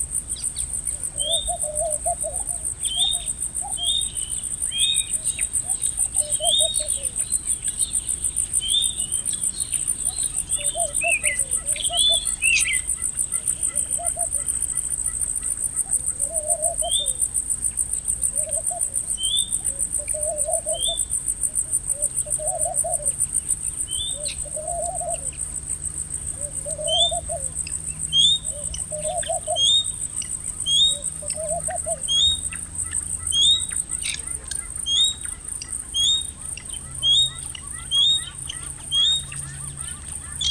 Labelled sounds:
Anteater Chat (Myrmecocichla aethiops)
- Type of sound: call
- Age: adult
- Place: Mairi (near Maiduguri), Jere, Borno, Nigeria
- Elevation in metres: 320
- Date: 2021-10-31 16:30
- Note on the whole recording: Sitting on a grass/sedge covered banks of a deep sandy trench bordering open grassland and moderately tree/shrub-dense livestock Grazing land